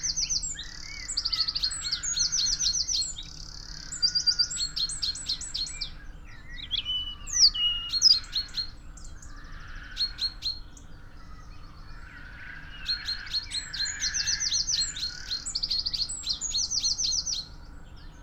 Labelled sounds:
Eurasian Wren (Troglodytes troglodytes)
- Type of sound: song